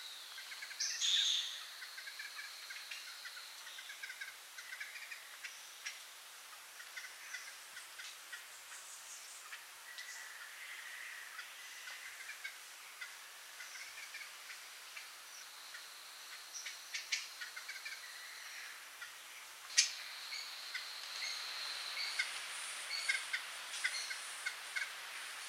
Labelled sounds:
Red-crowned Ant Tanager (Habia rubica)